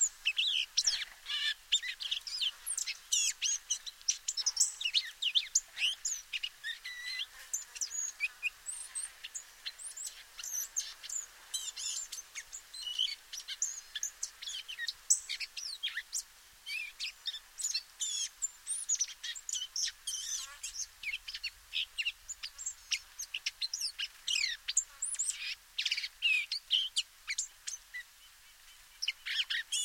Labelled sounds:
Blue-grey Gnatcatcher (Polioptila caerulea)
- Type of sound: song